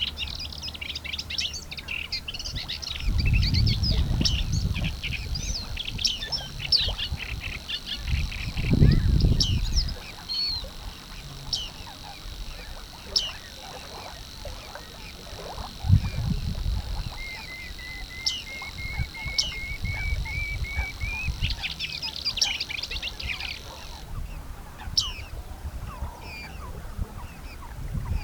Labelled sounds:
Bearded Reedling (Panurus biarmicus)
- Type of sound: call